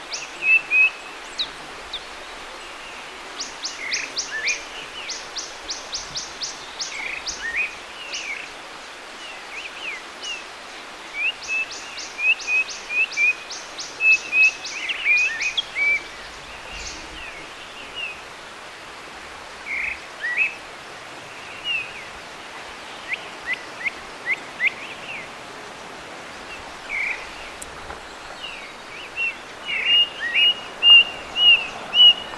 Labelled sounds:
Kessler's Thrush (Turdus kessleri)
- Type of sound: song